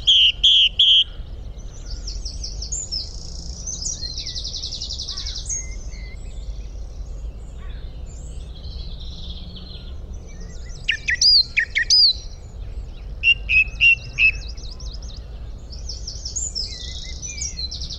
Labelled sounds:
Song Thrush (Turdus philomelos)
- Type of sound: song